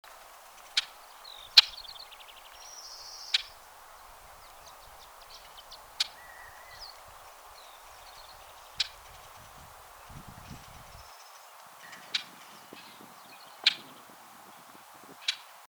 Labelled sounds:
Brewer's Blackbird (Euphagus cyanocephalus)
- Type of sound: call
- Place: Mono Lake County Park, Mono County, California, United States
- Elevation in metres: 2000
- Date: 2015-05-20 09:55